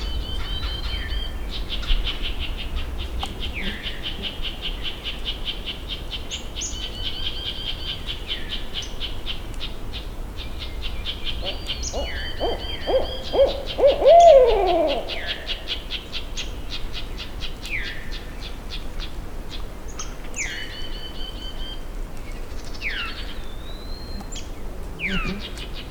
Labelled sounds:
Barred Owl (Strix varia)
- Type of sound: call